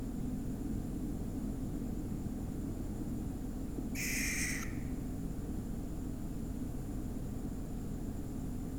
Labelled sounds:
Eastern Barn Owl (Tyto javanica)
- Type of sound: flight call
- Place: Thimbirigasyaya (near Colombo), Colombo, Western Province, Sri Lanka
- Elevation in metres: 10
- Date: 2020-04-15 23:00